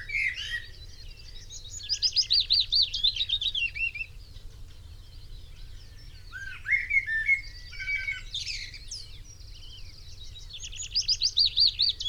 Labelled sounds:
Common Blackbird (Turdus merula)